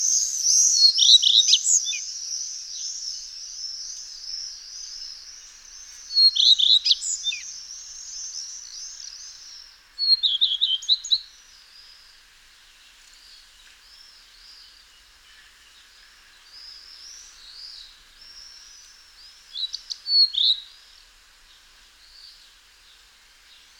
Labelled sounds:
Common Redstart (Phoenicurus phoenicurus)
- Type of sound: song
- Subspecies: phoenicurus
- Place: Saint-Bauzille-de-Putois, Hérault, Occitanie, France
- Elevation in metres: 140
- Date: 2019-05-13 08:00
- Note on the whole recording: wildtronics mono amplified tascam DR05 windy morning